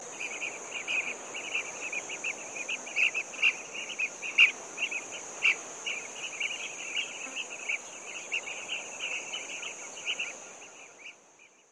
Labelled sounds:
Rosy Bee-eater (Merops malimbicus)
- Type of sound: call, flight call
- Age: adult
- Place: Pointe Pongara, Komo-Mondah, Estuaire, Gabon
- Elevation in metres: 10
- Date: 2022-10-22 13:00
- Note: Recorded near a colony of about 80 breeding birds (nests dig in sandy coastal savannah)